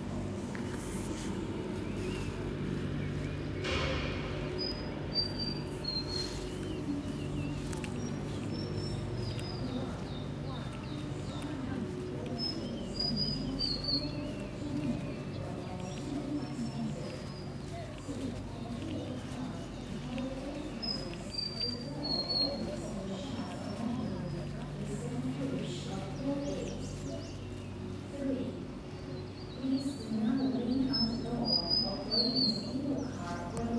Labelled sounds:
Large-billed Leaf Warbler (Phylloscopus magnirostris)
- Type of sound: song